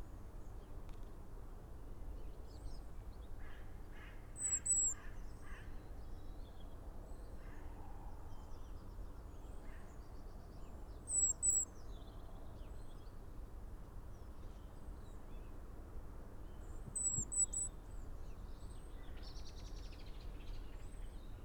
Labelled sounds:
Eurasian Blue Tit (Cyanistes caeruleus)